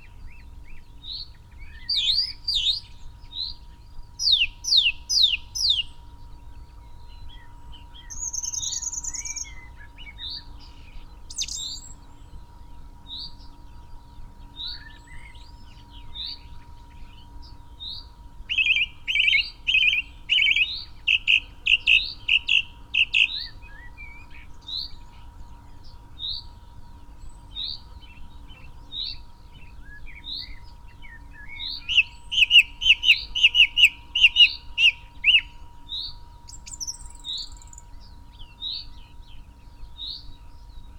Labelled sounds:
Song Thrush (Turdus philomelos)
- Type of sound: song